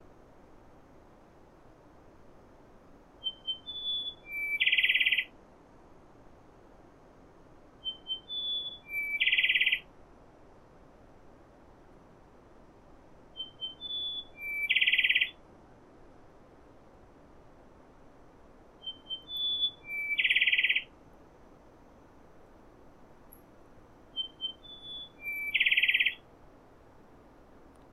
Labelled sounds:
Chestnut-breasted Wren (Cyphorhinus thoracicus)
- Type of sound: song
- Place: Rocotal, Cusco, Peru
- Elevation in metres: 2000
- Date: 2022-11-18 12:30